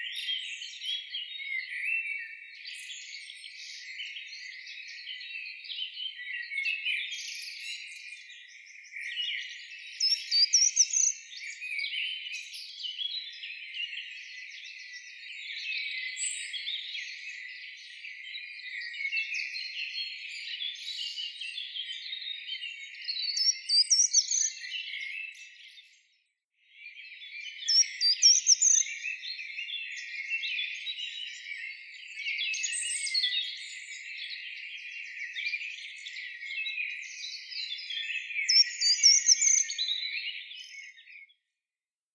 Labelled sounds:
Short-toed Treecreeper (Certhia brachydactyla)
- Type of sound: song